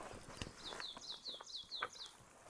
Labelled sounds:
Stripe-tailed Yellow Finch (Sicalis citrina)
- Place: Andaraí, Bahia, Brazil
- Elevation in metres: 1100
- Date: 2021-01-15 13:00